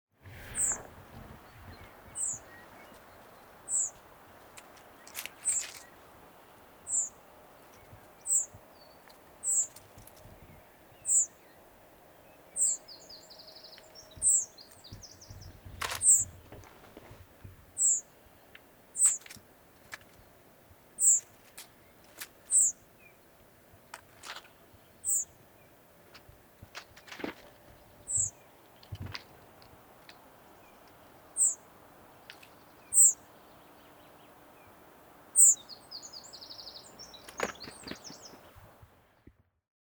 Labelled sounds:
Yellowhammer (Emberiza citrinella)
- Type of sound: call
- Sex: male
- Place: Rotlia Stange, County of Hedmark, Norway
- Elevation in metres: 150
- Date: 2017-03-28 09:00